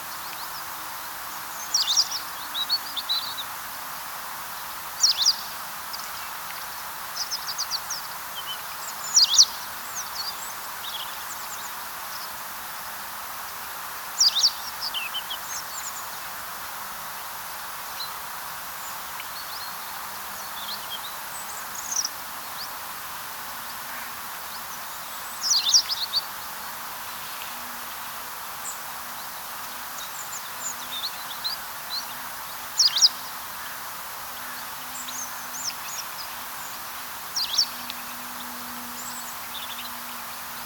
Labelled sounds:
White Wagtail (Motacilla alba)
- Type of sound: call
- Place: Ivanja Reka, City of Zagreb, Croatia
- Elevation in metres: 100
- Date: 2023-10-29 09:30